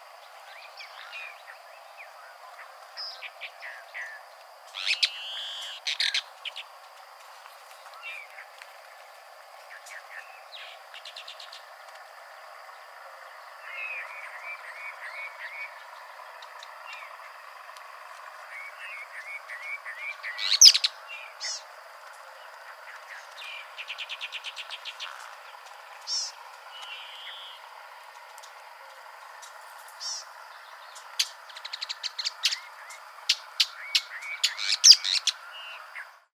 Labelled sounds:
Tumbesian Tyrannulet (Phaeomyias tumbezana)
- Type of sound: call